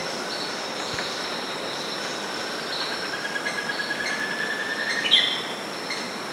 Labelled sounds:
Greyish Mourner (Rhytipterna simplex)
- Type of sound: song
- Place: Lower escalera, Bolivar, Venezuela
- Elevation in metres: 200
- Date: 2002-07-26 07:00
- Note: ID certainty 100%. (Archiv. tape 153 side A track 31 seq. A)